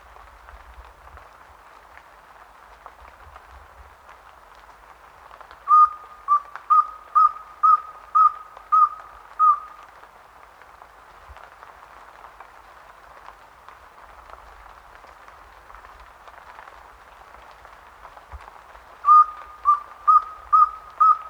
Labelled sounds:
Pale-billed Antpitta (Grallaria carrikeri)
- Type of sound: song